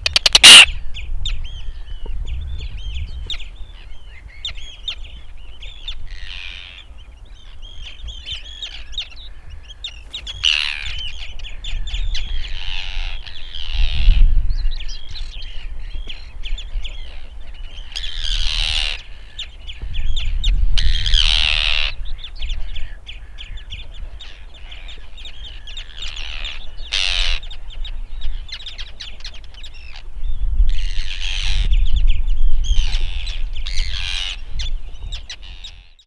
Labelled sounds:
Arctic Tern (Sterna paradisaea)